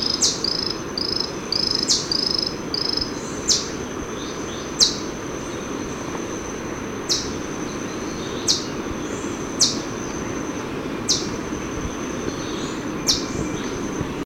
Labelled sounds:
Green Honeycreeper (Chlorophanes spiza)
- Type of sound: call